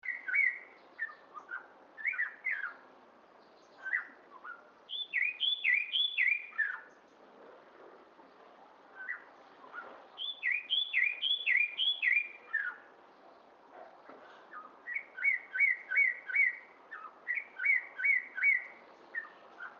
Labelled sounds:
Rüppell's Robin-Chat (Cossypha semirufa)
- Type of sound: song
- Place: Farasi Lane, Nairobi, Kenya
- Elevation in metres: 1800
- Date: 2014-05-14 18:30
- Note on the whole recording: Repetitive song, heard frequently around dusk. One bird calling in foreground, joined occasionally by second bird in background. Recorded in wooded garden boundary